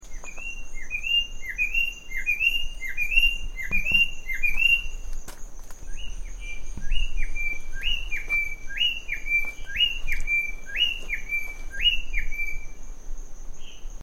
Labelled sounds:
Stripe-breasted Wren (Cantorchilus thoracicus)
- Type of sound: song
- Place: Omar Torrijos N.P., El Cope, Cocle province, Panama
- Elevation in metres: 700
- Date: 2010-09-04 09:00
- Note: 2 birds counter-calling, two song types